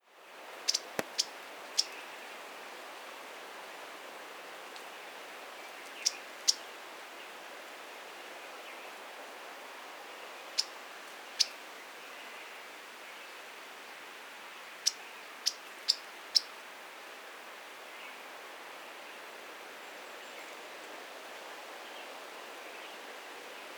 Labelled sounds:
Mauritius Fody (Foudia rubra)
- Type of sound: call
- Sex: male
- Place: Black River Gorges National Park, Savanne District, Mauritius
- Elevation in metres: 700
- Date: 2017-10-03 12:10